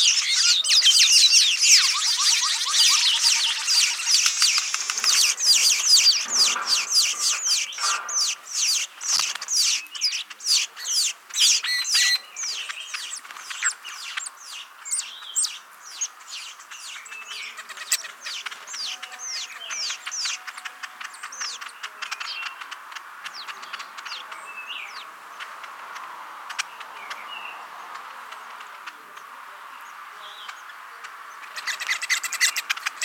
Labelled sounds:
Speke's Weaver (Ploceus spekei)
- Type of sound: call, song
- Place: Nyeri County, Kenya
- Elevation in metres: 1900
- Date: 2018-11-18 12:10
- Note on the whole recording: Calls at colony. Not exact location